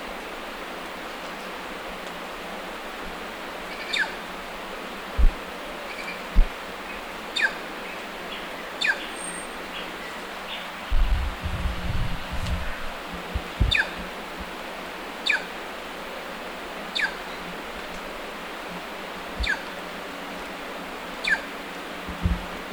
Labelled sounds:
Plush-crested Jay (Cyanocorax chrysops)